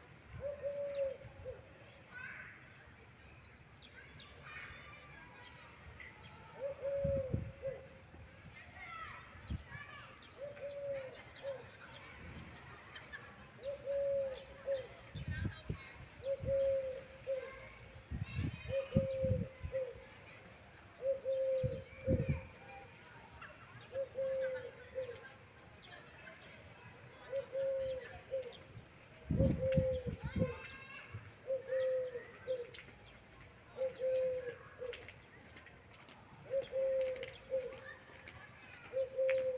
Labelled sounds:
Eurasian Collared Dove (Streptopelia decaocto)
- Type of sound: song